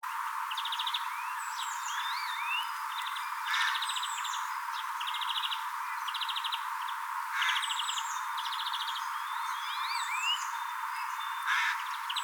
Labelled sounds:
European Greenfinch (Chloris chloris)
- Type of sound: call, song
- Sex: female, male
- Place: Cheboksary, gorod Cheboksary, Республика Чувашская - Чувашия, Russian Federation
- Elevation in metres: 190
- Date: 2014-03-24 12:30